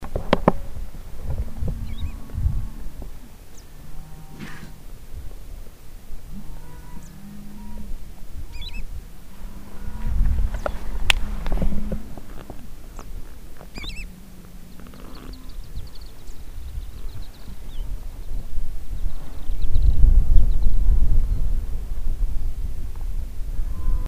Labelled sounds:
American Golden Plover (Pluvialis dominica)
- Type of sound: call
- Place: Estancia El Matrero, Colonia La Brava, San Javier;, Santa Fe, Argentina
- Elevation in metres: 40
- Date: 2012-02-01